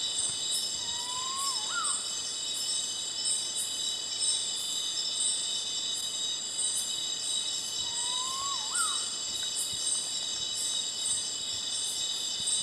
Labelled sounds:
Gould's Frogmouth (Batrachostomus stellatus)
- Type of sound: song